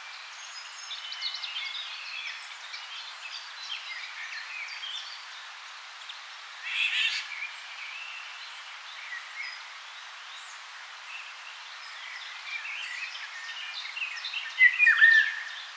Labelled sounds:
Eurasian Golden Oriole (Oriolus oriolus)